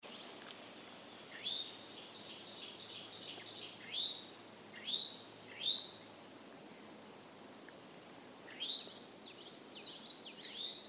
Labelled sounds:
Eastern Towhee (Pipilo erythrophthalmus)
- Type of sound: song
- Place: Richford, Tioga County, New York, United States
- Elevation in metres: 550
- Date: 2020-05-30 08:00
- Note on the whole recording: Eastern towhee was agitated by my presence